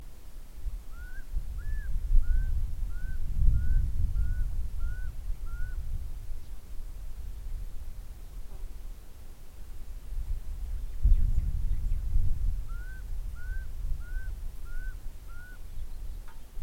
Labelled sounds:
Common Scimitarbill (Rhinopomastus cyanomelas)
- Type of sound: song
- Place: Kgalagadi Transfrontier Park, Northern Cape, South Africa
- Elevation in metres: 900
- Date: 2014-08-26 16:00